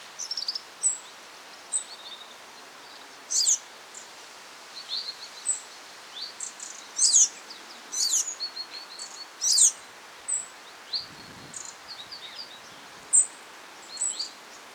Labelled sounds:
European Serin (Serinus serinus)
- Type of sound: call
- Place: Herblay, Val-d'Oise, Île-de-France, France
- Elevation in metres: 20
- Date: 2021-12-19 09:00